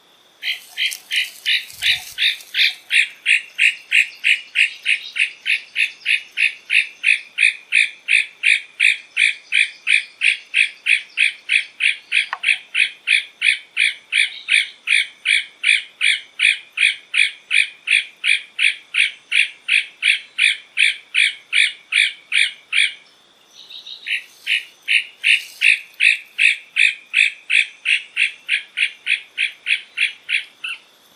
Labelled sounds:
Black-billed Scythebill (Campylorhamphus falcularius)
- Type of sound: song
- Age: adult
- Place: Resende, Rio de Janeiro, Brazil
- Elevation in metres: 800
- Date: 2021-09-23 16:03